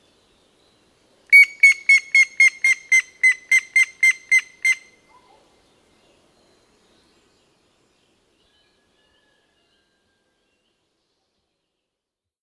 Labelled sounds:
Grey-headed Woodpecker (Picus canus)
- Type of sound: song